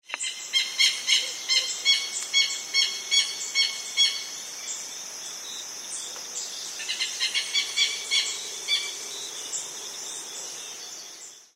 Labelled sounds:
Southern Lapwing (Vanellus chilensis)
- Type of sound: alarm call
- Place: PRN Barbas-Bremen // Circuito Turistico Sur Oriente, Pereira, Risaralda, Colombia
- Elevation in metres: 2000
- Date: 2019-02-12 09:00